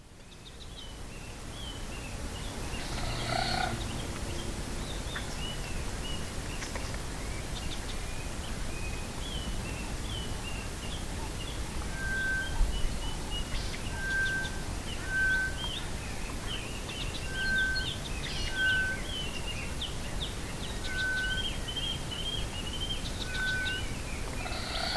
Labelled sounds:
African Broadbill (Smithornis capensis)
- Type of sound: song
- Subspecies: conjunctus
- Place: Masuku Lodge, Choma, Southern, Zambia
- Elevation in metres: 1200
- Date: 2013-03-05 07:00
- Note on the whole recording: Singing every 21-26 seconds (0:03, 0:24, 0:50, 1:14), in dense thickets along Masuku lodge access road. Same bird as XC125130. With C. Spottiswoode & students